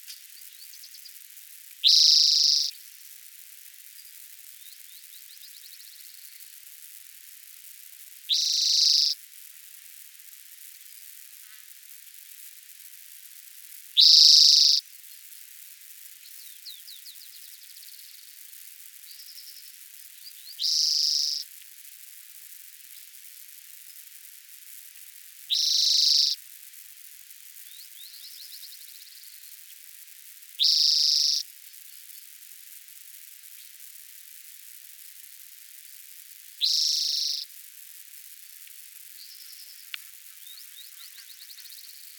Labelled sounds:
Spotted Towhee (Pipilo maculatus)
- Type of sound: song